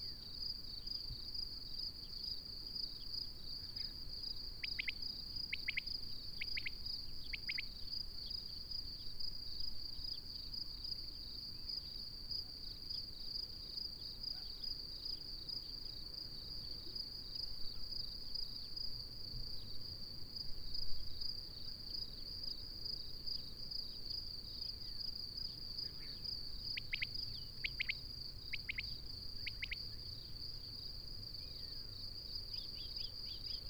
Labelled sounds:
Common Quail (Coturnix coturnix)